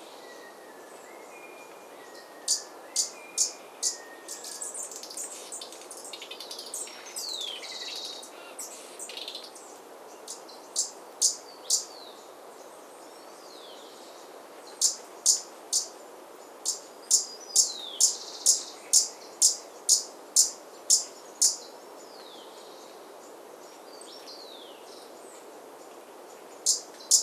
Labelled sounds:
Sparkling Violetear (Colibri coruscans)
- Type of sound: song